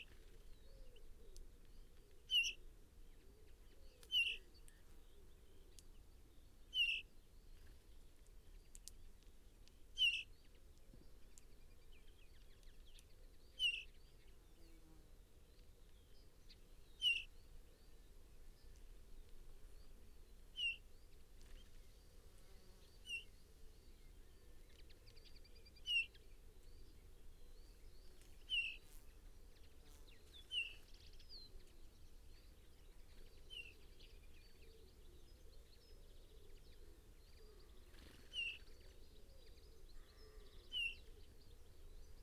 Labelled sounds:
Eurasian Bullfinch (Pyrrhula pyrrhula)
- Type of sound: call
- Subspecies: europaea
- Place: Ryedale District (near West Lutton), North Yorkshire, England, United Kingdom
- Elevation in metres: 90
- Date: 2018-07-15 06:22